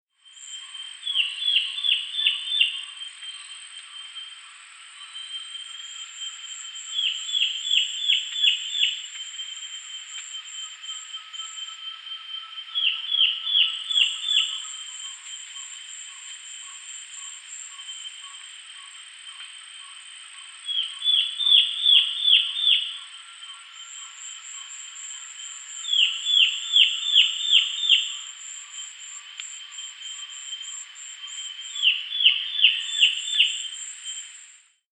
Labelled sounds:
Slate-colored Antbird (Myrmelastes schistaceus)
- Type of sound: song
- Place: Explornapo, Loreto, Peru
- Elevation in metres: 120
- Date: 2010-07-25 13:00